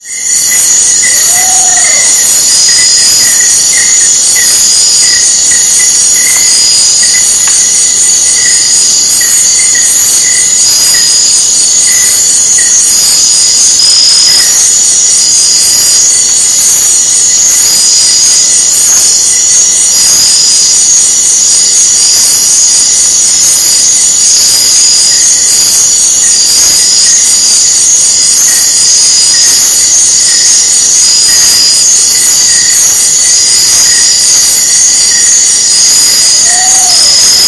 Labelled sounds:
Tawny-browed Owl (Pulsatrix koeniswaldiana)
- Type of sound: song
- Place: RPPN Estação Veracel, Porto Seguro, Bahia, Brazil
- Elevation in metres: 90
- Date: 2011-03-30 19:00
- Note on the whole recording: Lowland forest in the Veracel reserve. Low quality recording because the noise of insects and the long distance to the bird. The calls are audible in seconds 0:02, 0:37, 0:61, 0:93